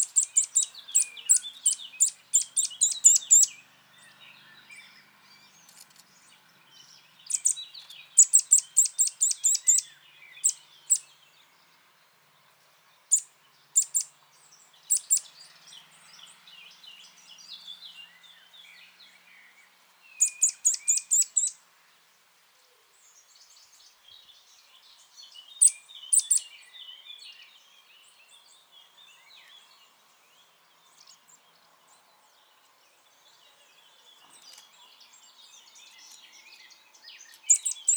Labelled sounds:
Eurasian Nuthatch (Sitta europaea)
- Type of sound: begging call